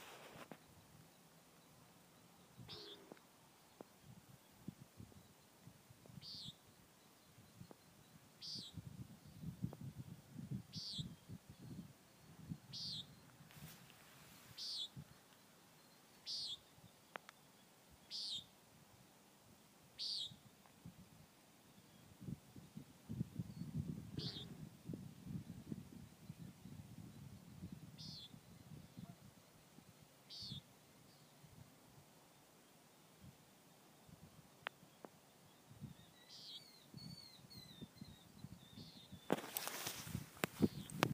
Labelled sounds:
Common Nighthawk (Chordeiles minor)
- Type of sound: flight call
- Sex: male
- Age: adult
- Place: Greater Vancouver A (near Richmond), Greater Vancouver, British Columbia, Canada
- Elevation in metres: 0
- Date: 2020-06-02 21:30
- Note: Boom display and peent call by adult male